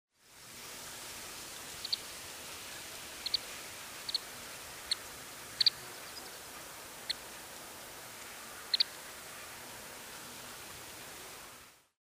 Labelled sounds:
Lapland Longspur (Calcarius lapponicus)
- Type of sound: flight call
- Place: Grainola area, Osage County, Oklahoma, United States
- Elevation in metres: 360
- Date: 2013-01-26 11:24